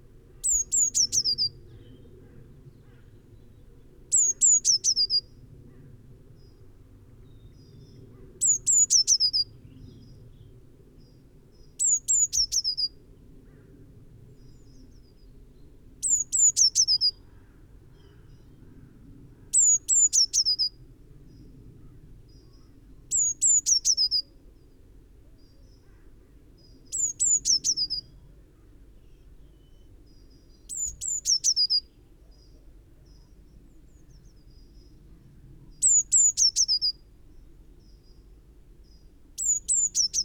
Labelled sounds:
Eurasian Blue Tit (Cyanistes caeruleus)
- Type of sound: call